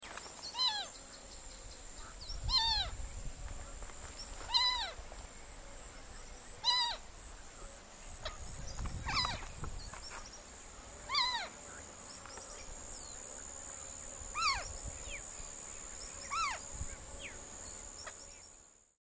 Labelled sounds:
Azure Gallinule (Porphyrio flavirostris)
- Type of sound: call
- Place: Delta Amacuro, Tucupita, Venezuela
- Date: 2008-08-21
- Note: adult